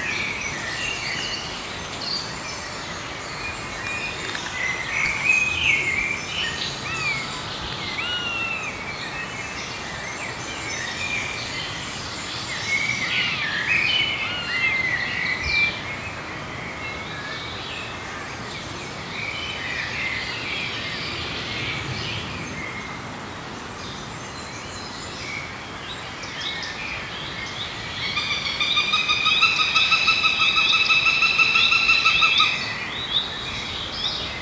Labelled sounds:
Northern Goshawk (Accipiter gentilis)